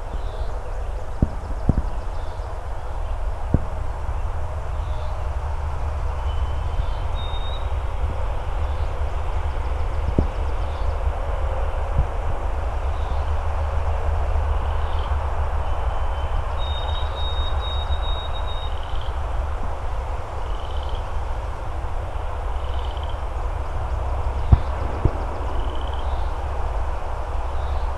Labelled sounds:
White-throated Sparrow (Zonotrichia albicollis)